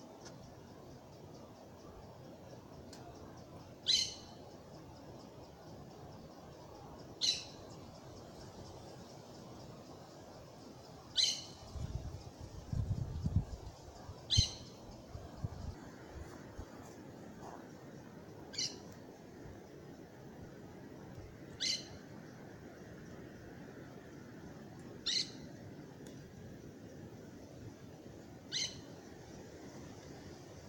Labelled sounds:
Orange-chinned Parakeet (Brotogeris jugularis)
- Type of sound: call